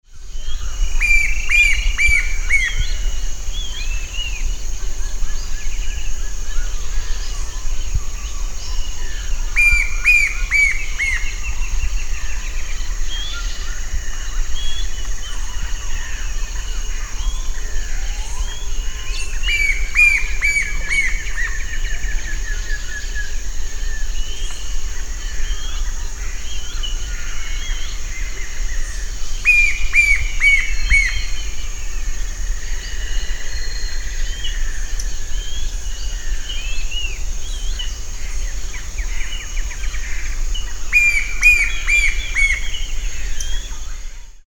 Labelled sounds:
Cream-colored Woodpecker (Celeus flavus)
- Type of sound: call?
- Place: Peru ACTS, Loreto, Peru
- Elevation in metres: 100
- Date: 2008-12-27 6:55